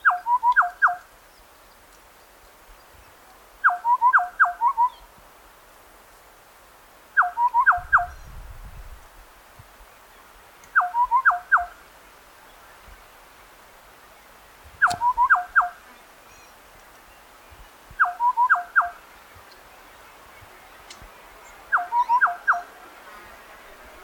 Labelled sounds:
Tropical Boubou (Laniarius major)
- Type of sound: song